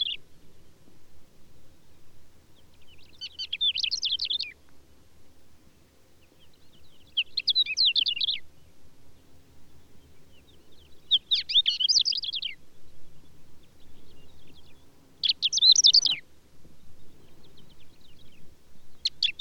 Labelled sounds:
Greater Short-toed Lark (Calandrella brachydactyla)
- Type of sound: song